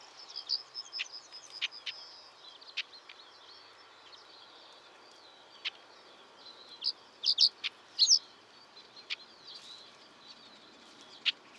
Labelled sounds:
Booted Warbler (Iduna caligata)
- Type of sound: call
- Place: Kandiküla, Tartu City, Tartu maakond, Estonia
- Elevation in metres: 60
- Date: 2020-07-06 20:00